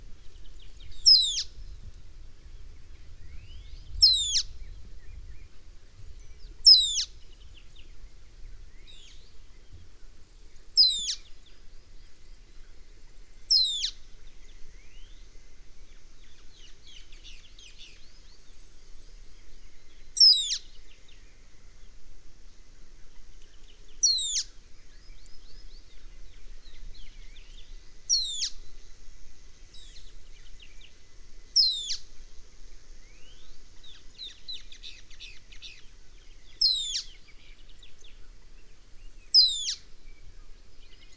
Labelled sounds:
Social Flycatcher (Myiozetetes similis)
- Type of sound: song
- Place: Oaxaca, Martin Dehesa, La Cumbre, Mexico
- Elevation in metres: 160
- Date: 2013-07-19 10:00
- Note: Tascam DR05 et Parabole Telinga mono - Amplified x10 with Audacity. Mexico, Martin Dehesa, La Cumbre le 19 juillet 2013. Avec Manuel Grosselet